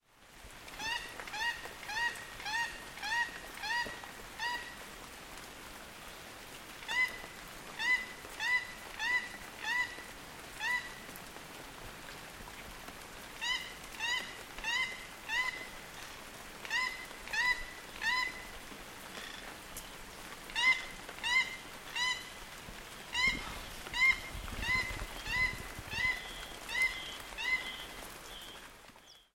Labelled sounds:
Plate-billed Mountain Toucan (Andigena laminirostris)
- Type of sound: call
- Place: Paz de las Aves, Pichincha, Ecuador
- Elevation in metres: 1800
- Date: 2016-07-20 17:00
- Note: Two birds calling back in response to playback. Moving through tops of scattered trees near forest edge